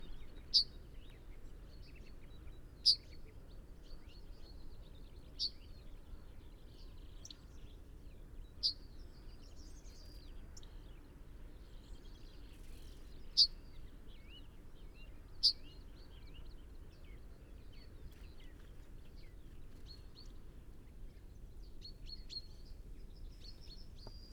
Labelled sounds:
Yellowhammer (Emberiza citrinella)
- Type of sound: call
- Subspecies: citrinella
- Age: adult
- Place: Ryedale District (near Helperthorpe), North Yorkshire, England, United Kingdom
- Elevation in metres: 80
- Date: 2020-02-23 07:35
- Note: Yellowhammer call ... parabolic ... not filtered ... background noise